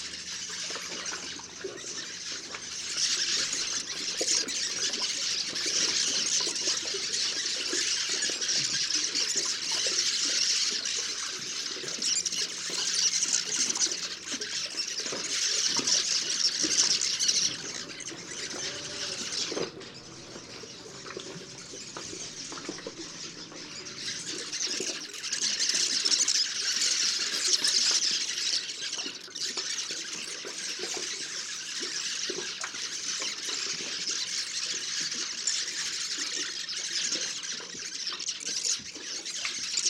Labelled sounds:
Mossy-nest Swiftlet (Aerodramus salangana)